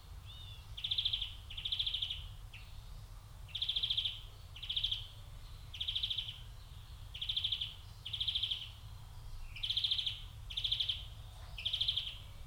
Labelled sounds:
European Greenfinch (Chloris chloris)
- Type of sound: song